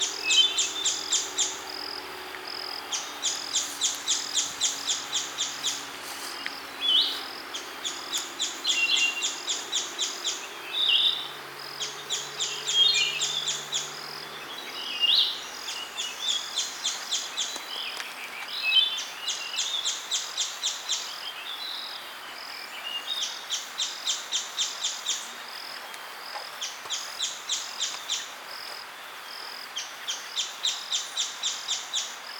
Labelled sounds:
Streak-capped Treehunter (Thripadectes virgaticeps)
- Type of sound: song